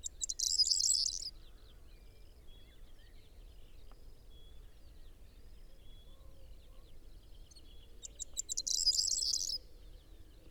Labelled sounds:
Corn Bunting (Emberiza calandra)
- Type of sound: song